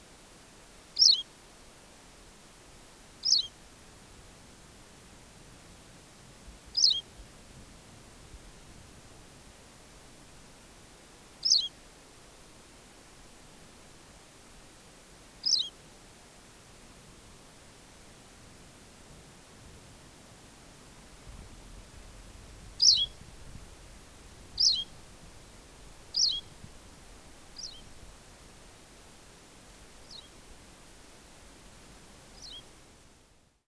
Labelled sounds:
Berthelot's Pipit (Anthus berthelotii)
- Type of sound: song